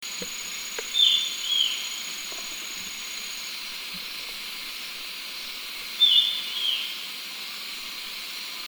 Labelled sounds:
Ringed Antpipit (Corythopis torquatus)
- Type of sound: song
- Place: Purus River, Boca do Acre, State of Amazonas, Brazil
- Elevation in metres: 150
- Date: 2017-06-25 08:30
- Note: FCF02142 - Fonoteca Casa da Floresta